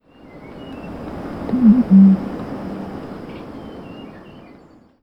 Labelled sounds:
White-bellied Imperial Pigeon (Ducula forsteni)
- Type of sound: song
- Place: Gunung Mahawu, Minahasa, North Sulawesi, Indonesia
- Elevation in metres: 1300
- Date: 2023-07-26 15:54